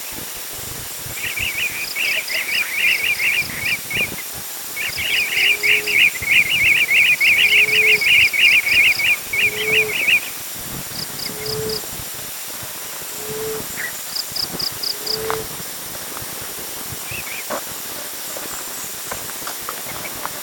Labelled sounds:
Blue-throated Bee-eater (Merops viridis)
- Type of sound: call